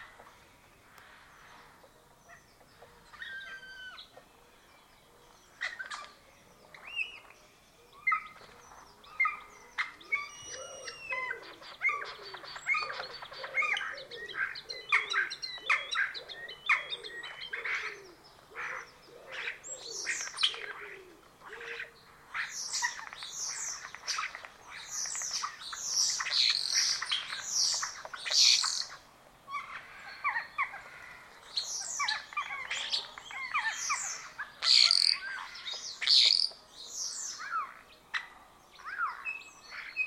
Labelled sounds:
Common Starling (Sturnus vulgaris)
- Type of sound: song